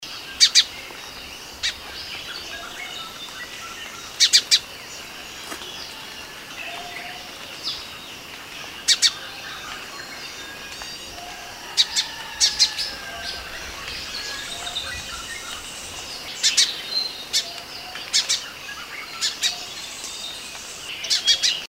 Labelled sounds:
Copper Sunbird (Cinnyris cupreus)
- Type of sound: call
- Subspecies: cupreus
- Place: Mankon Sacred Forest, Mankon, Cameroon
- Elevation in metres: 1300
- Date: 2012-04-03
- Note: calling in a small tree next to the pathway